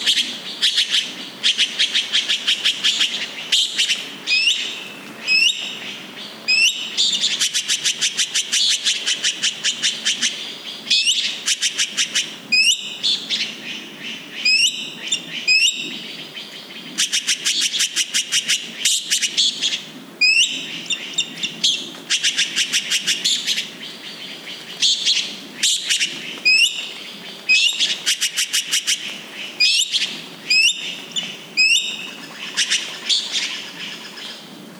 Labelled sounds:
Red-billed Blue Magpie (Urocissa erythroryncha)
- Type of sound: call